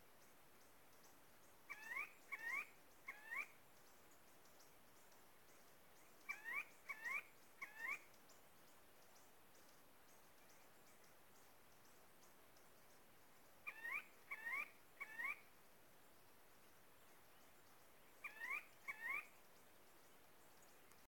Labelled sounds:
Ruddy Foliage-gleaner (Clibanornis rubiginosus)
- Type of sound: call